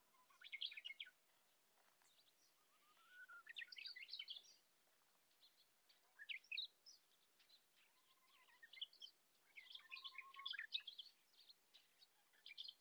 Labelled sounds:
Manchurian Bush Warbler (Horornis canturians)
- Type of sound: song